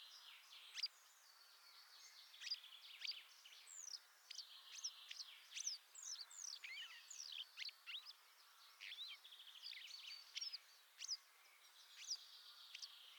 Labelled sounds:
Western Yellow Wagtail (Motacilla flava)
- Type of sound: call, song
- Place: Rudö, Västerås, Sweden
- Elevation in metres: 10
- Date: 2015-05-03 09:11